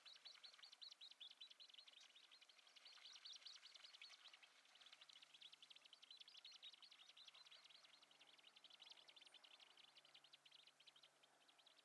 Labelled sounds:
Western Grebe (Aechmophorus occidentalis)
- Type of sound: begging call
- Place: Lake Havasu, Mohave County, Arizona, United States
- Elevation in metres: 140
- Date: 2012-10-12 10:00
- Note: Calls of three nearly grown young